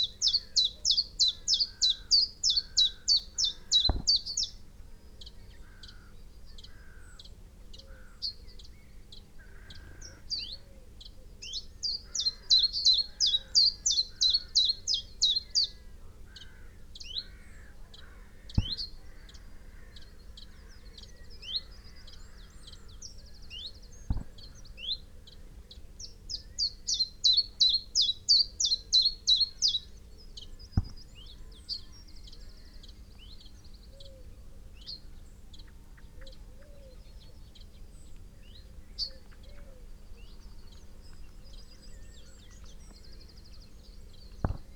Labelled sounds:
Common Chiffchaff (Phylloscopus collybita)